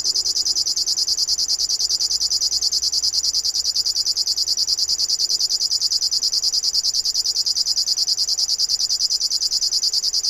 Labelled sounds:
River Warbler (Locustella fluviatilis)
- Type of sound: song